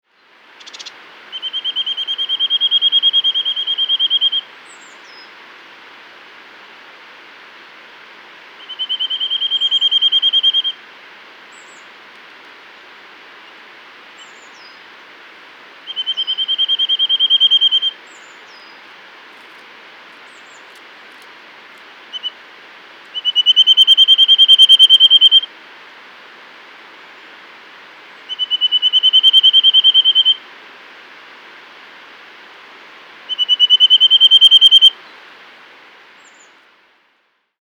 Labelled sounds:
Corsican Nuthatch (Sitta whiteheadi)
- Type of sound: song
- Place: Georges de la Restonica, Corsica, France
- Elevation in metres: 850
- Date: 2018-04-06 14:51